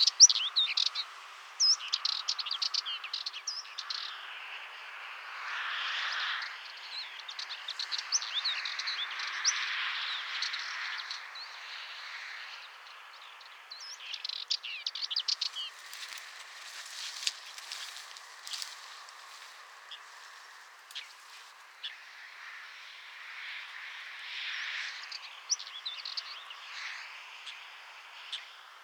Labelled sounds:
Sardinian Warbler (Curruca melanocephala)